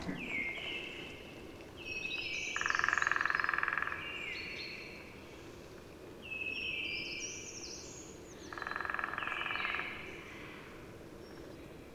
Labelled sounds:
Lesser Spotted Woodpecker (Dryobates minor)
- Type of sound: call, drumming, flight call
- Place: Arrondissement de Roanne (near Saint-Forgeux-Lespinasse), Loire, Auvergne-Rhône-Alpes, France
- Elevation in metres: 380
- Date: 2024-02-23 11:00